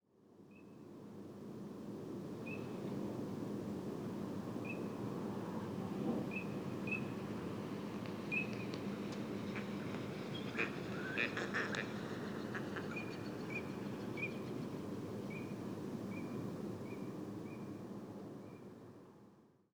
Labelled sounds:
Eurasian Teal (Anas crecca)
- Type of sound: nocturnal flight call
- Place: Bielefeld, North Rhine-Westphalia, Germany
- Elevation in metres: 110
- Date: 2021-04-21 00:56
- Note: NocMig recording; Gadwell calling at 0:10